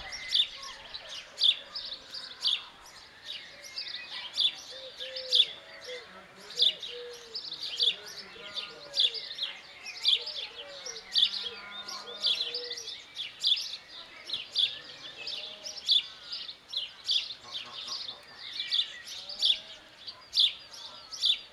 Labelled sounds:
House Sparrow (Passer domesticus)
- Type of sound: call